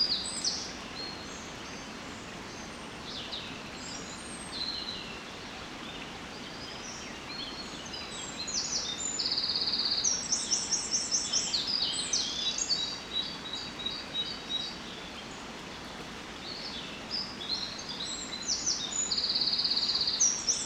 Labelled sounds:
Eurasian Wren (Troglodytes troglodytes)
- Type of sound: song